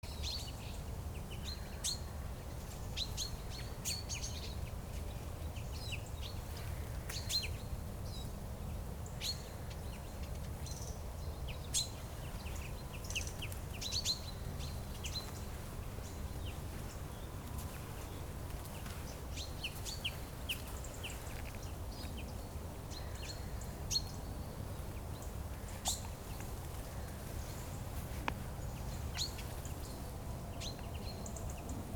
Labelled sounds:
Common Chaffinch (Fringilla coelebs)
- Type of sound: call
- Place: Zvenigovsky District, Mari El Republic, Russian Federation
- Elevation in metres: 70
- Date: 2013-09-21 07:30